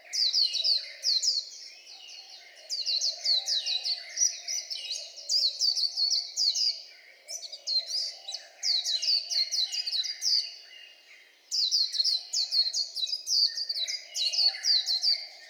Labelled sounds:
Swinhoe's White-eye (Zosterops simplex)
- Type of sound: dawn song